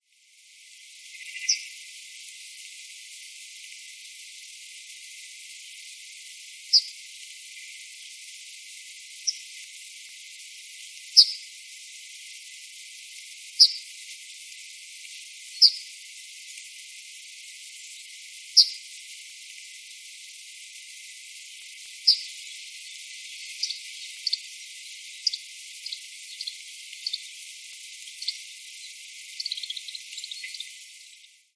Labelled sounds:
Yellowhammer (Emberiza citrinella)
- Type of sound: call
- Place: Mölndal, Mölndal Municipality, Västra Götalands län, Sweden
- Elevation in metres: 30
- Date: 2023-11-29 09:15
- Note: high pass filter 2000 Hz. 6 db noise reduction